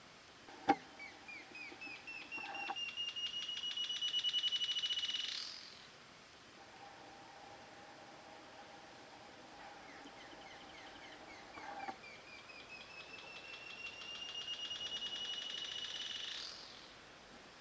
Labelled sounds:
Blue-necked Jacamar (Galbula cyanicollis)
- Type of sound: song
- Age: adult
- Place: Núcleo da VALE - Carajás, Parauapebas-PA, Pará, Brazil
- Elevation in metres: 650
- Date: 2023-09-06 10:42
- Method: in the hand